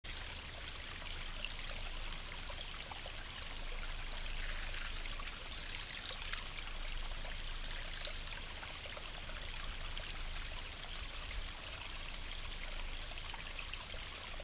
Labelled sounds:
Mistle Thrush (Turdus viscivorus)
- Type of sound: call
- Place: cortijo los quejigares, sierra de las nieves, málaga, andalucía, Spain
- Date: 2016-01-13